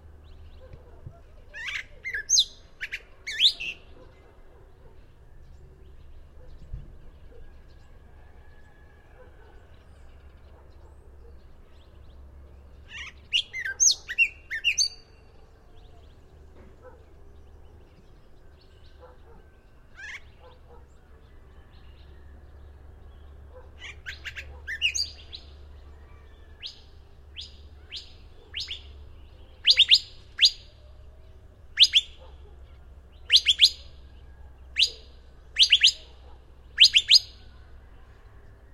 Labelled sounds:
Curve-billed Thrasher (Toxostoma curvirostre)